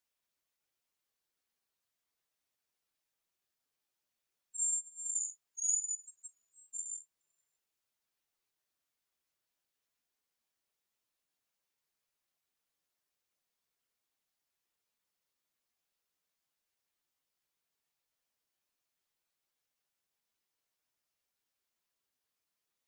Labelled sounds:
Hazel Grouse (Tetrastes bonasia)
- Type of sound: song full